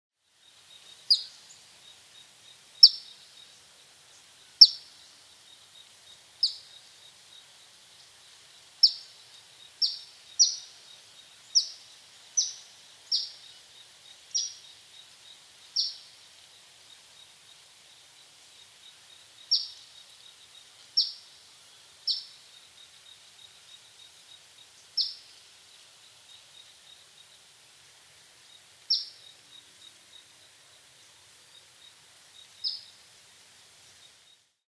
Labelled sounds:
Black Phoebe (Sayornis nigricans)
- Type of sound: call
- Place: Hollenbeck Canyon Trail, Jamul, San Diego County, California, United States
- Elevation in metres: 240
- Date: 2012-11-08 10:04